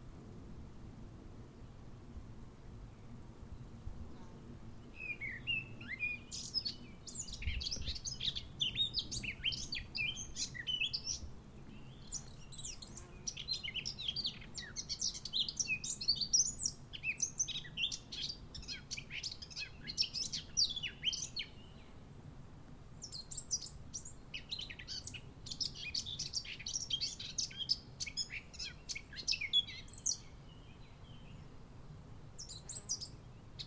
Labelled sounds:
Eurasian Blackcap (Sylvia atricapilla)
- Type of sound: song